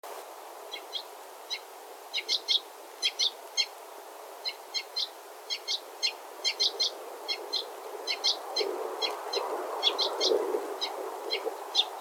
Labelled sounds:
Eurasian Tree Sparrow (Passer montanus)
- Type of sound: alarm call, call, song
- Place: Augsburg, Siebenbrunn, wagu.wis, Germany
- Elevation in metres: 500
- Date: 2017-04-23 13:00
- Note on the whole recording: at the edge of mixed forest at a large meadow (mainly agriculturally unused) - sound was trapped > habi:wise.bus-letz - & "rattling alarm" at: 1:09+1:50+..+4:01-4:21+6:09